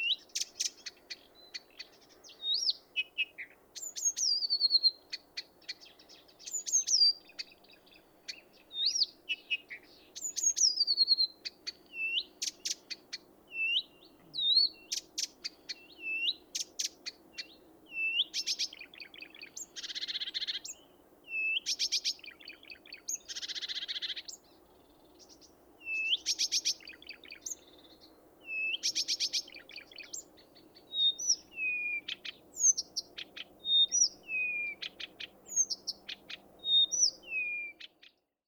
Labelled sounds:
Blyth's Reed Warbler (Acrocephalus dumetorum)
- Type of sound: song